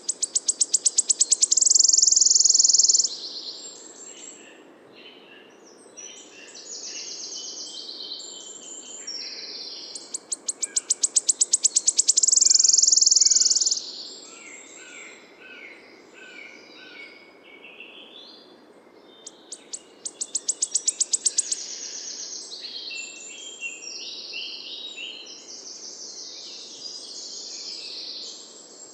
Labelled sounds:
Wood Warbler (Phylloscopus sibilatrix)
- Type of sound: song